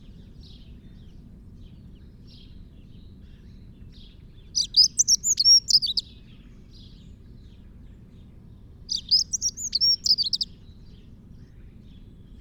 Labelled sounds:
Dunnock (Prunella modularis)
- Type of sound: song